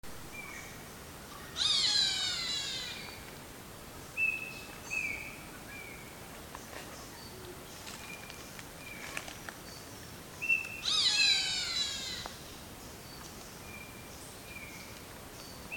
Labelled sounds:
Slender-billed Kite (Helicolestes hamatus)
- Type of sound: reclamo?
- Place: Yondó, Antioquia, Colombia
- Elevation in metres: 120
- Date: 2012-12-19 08:10